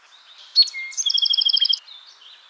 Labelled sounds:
Song Sparrow (Melospiza melodia)
- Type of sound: song
- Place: Colorado (near Hayden), Routt County, Colorado, United States
- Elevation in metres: 2000
- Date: 2017-06-02 07:38
- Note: NOTE: This is not the whole song! This is a splice from part of the song. Please refer to XC374116 for the full song, plus commentary